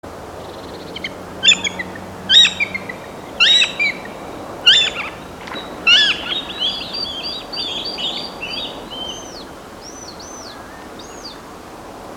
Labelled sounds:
Western Marsh Harrier (Circus aeruginosus)
- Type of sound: call
- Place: Kozlovskiy rayon, Chuvashia, Russian Federation
- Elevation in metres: 50
- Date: 2015-07-19 06:00